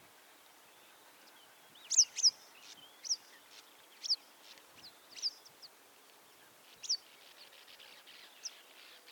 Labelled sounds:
Western Yellow Wagtail (Motacilla flava)
- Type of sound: flight call
- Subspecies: flavissima
- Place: Arrondissement de Cherbourg (near Vicq-sur-Mer), Manche, Normandy, France
- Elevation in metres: 0
- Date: 2022-05-22 09:00